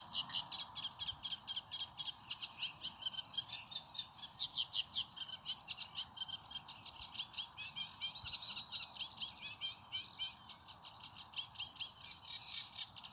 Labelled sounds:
Eurasian Reed Warbler (Acrocephalus scirpaceus)
- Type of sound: song
- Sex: male
- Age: adult
- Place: Stockholm, Stockholm Municipality, Stockholm County, Sweden
- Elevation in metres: 20
- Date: 2022-06-04 06:00
- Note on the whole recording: A Sedge Warbler is heard at the end of the recording